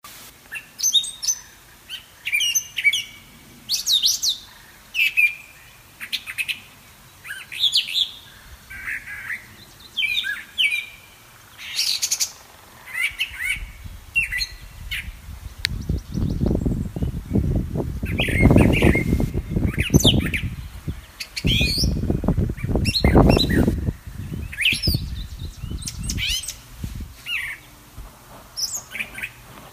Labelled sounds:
Brown Thrasher (Toxostoma rufum)
- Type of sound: song
- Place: Tama (near Burlington), Des Moines, Iowa, United States
- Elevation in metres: 220
- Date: 2017-04-18 11:30
- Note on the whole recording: About 30ft above me on the edge of deciduous forest. Began singing about 5 minutes before recording and continued for at least 10 minutes after. Amplified and high pass filter with Audacity